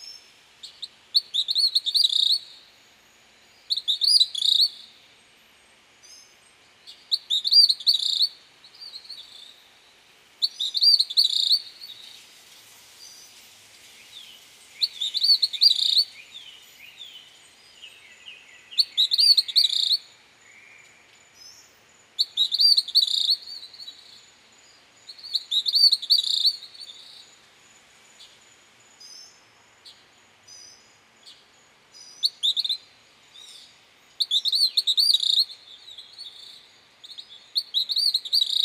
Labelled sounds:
Grey Kingbird (Tyrannus dominicensis)
- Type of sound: dawn song